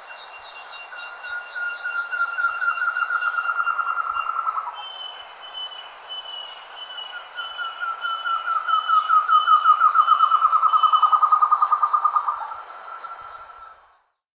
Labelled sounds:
White-tailed Trogon (Trogon chionurus)
- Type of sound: song